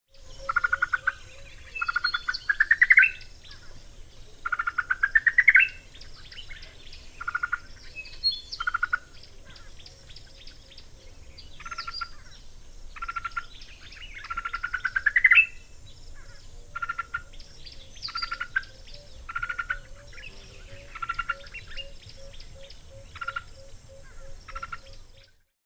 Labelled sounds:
Little Greenbul (Eurillas virens)
- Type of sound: song
- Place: Atewa Farmbush, Sagyimase, Ghana
- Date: 2022-03-12 08:00